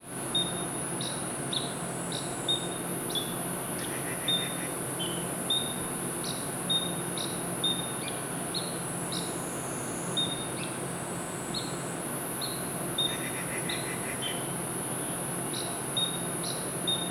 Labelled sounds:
Black Bulbul (Hypsipetes leucocephalus)
- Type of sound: begging call, song
- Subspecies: nigerrimus
- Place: Taiwan (near Jiji), Nantou County, Taiwan Province, Taiwan
- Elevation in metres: 260
- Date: 2020-07-20 17:30